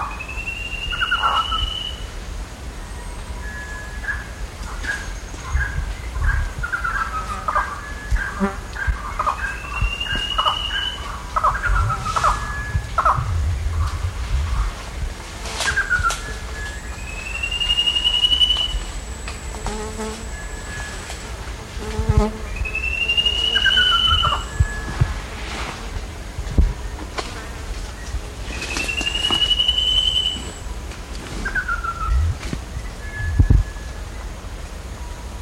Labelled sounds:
Manu Antbird (Cercomacra manu)
- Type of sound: song
- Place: Cristalino Jungle Lodge, MT, Brazil
- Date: 2002-06-01
- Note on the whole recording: several types of vocalizations